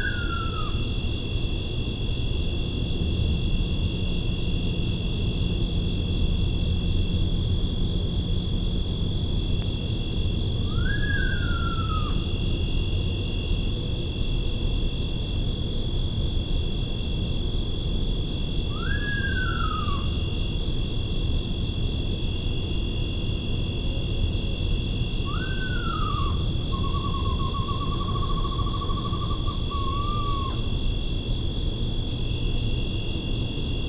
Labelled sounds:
Eastern Screech Owl (Megascops asio)
- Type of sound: song